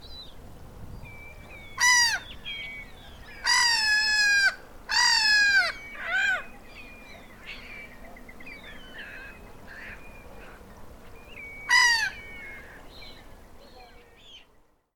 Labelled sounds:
Black-headed Gull (Chroicocephalus ridibundus)
- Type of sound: call
- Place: La Faute-sur-Mer, Vendée, Pays de la Loire, France
- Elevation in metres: 0
- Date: 2021-08-18 21:00